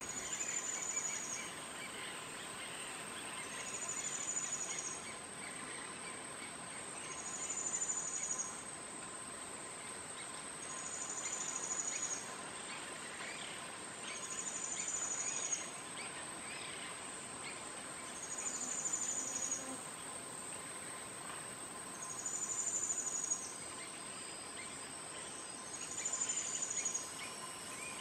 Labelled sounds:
Negro Stipple-throated Antwren (Epinecrophylla pyrrhonota)
- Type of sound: song
- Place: Caño el guamo, Cartagena del Chairá, Caquetá, Colombia
- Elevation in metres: 190
- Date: 2018-04-07 10:49